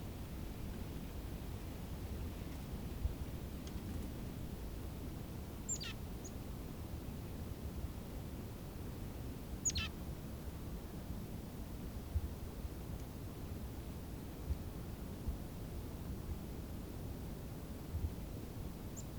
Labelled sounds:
Black-capped Chickadee (Poecile atricapillus)
- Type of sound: call
- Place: Largent Bend, Cascade County, Montana, United States
- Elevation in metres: 1000
- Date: 2016-08-19 18:59